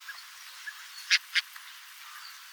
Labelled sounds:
Pied Wheatear (Oenanthe pleschanka)
- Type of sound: alarm call
- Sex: male
- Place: Somova, Comuna Somova, Județul Tulcea, Romania
- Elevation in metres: 110
- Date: 2014-06-22 08:30